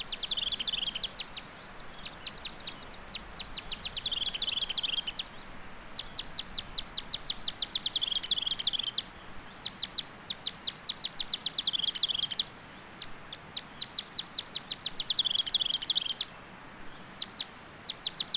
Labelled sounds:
Buff-winged Cinclodes (Cinclodes fuscus)
- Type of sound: song